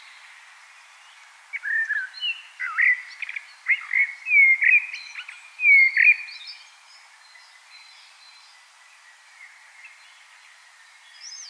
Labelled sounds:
Common Blackbird (Turdus merula)
- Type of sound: song